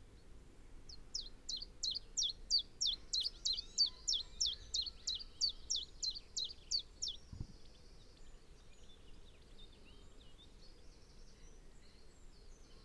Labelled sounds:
Common Chiffchaff (Phylloscopus collybita)
- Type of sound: song